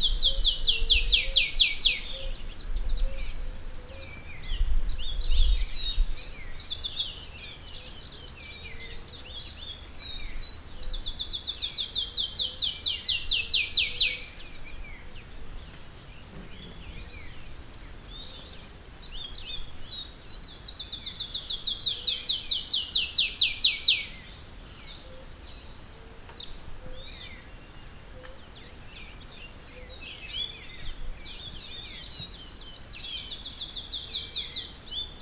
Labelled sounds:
Buff-rumped Warbler (Myiothlypis fulvicauda)
- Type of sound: song